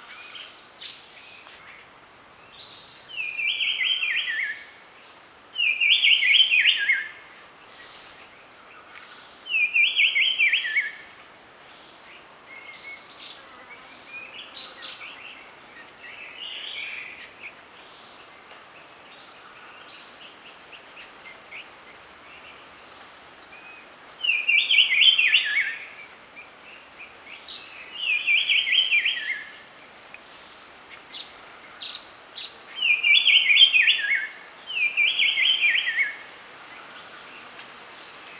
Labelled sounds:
Brown-cheeked Fulvetta (Alcippe poioicephala)
- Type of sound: song